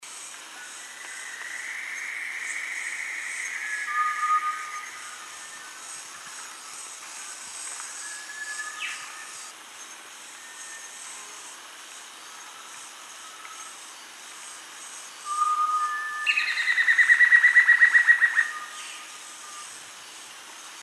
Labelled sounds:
Grey Tinamou (Tinamus tao)
- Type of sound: song
- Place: Parque Estadual Chandless, Santa Rosa do Purus, Acre, Brazil
- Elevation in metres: 265
- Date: 2008-08-04 18:45
- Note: DCB 625-16d